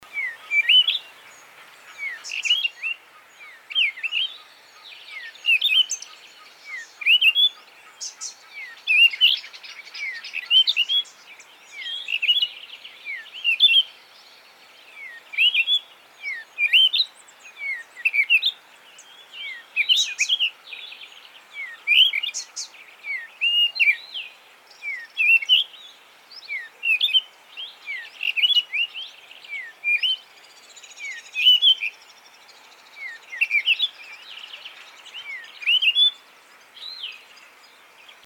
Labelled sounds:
Cape Robin-Chat (Cossypha caffra)
- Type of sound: song
- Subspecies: caffra
- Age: adult
- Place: Kirstenbosch Botanical Garden, Cape Town, Western Cape, South Africa
- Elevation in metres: 130
- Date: 2019-10-17 07:45